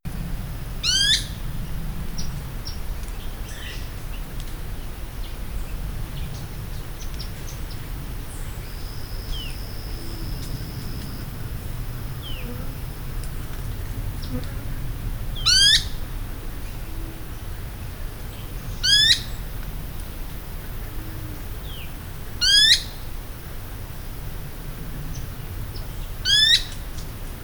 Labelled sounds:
Brownish Twistwing (Cnipodectes subbrunneus)
- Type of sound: song
- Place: Pipeline Road, Soberania National Park, Panama
- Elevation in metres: 70
- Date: 2017-04-07 09:52
- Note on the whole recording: Singing from various perches about 2 m high, in dense vegetation